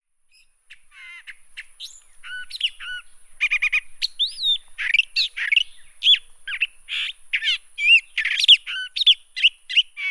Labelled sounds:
Long-billed Thrasher (Toxostoma longirostre)
- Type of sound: song
- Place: Welder Wildlife Refuge, San Patricio County, Texas, United States
- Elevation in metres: 12
- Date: 2008-05-29 10:16